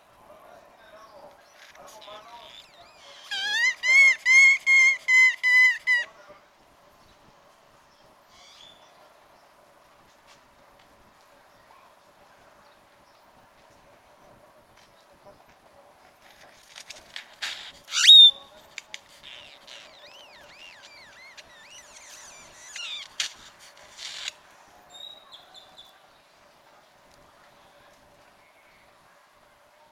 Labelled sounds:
Great-tailed Grackle (Quiscalus mexicanus)
- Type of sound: song